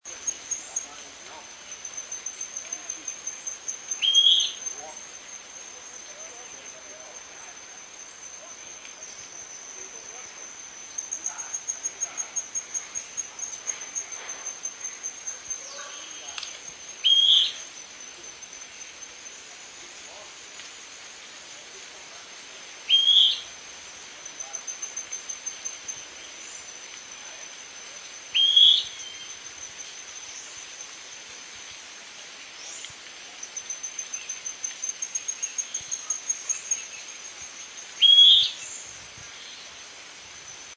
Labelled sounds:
Fuscous Flycatcher (Cnemotriccus fuscatus)
- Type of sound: call
- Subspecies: fuscatus
- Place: Morro da Urca - Rio de Janeiro, Brazil
- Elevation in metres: 150
- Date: 2007-04-01 08:30